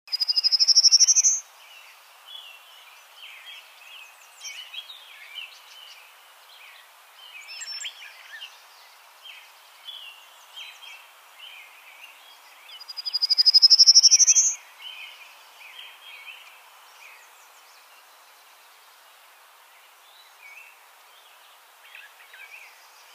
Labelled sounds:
Prairie Warbler (Setophaga discolor)
- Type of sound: song
- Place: Raceway Woods Forest Preserve, Kane County, Illinois, United States
- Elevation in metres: 260
- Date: 2016-05-18 06:17